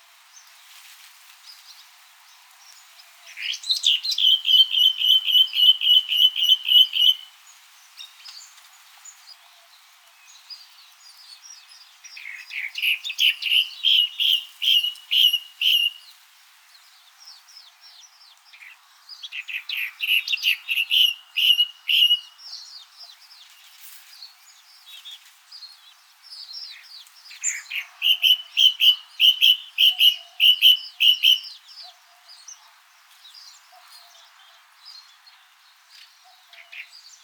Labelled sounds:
Black-chinned Honeyeater (Melithreptus gularis)
- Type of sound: song
- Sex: male
- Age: adult
- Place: Semaphore Park, City of Charles Sturt, South Australia, Australia
- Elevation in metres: 0
- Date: 2022-10-21 10:30
- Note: Suburban neighbourhood . Many flowering bottlebrushes Callistemon sp. Focal bird was foraging in theses trees and singing regularly. At one stage it perched on an overhead powerline to sing for several minutes. High pass filter 250hrz 12bd Normalization -3db. Many photos were taken. This species is a scarce visitor to this area north west of Adelaide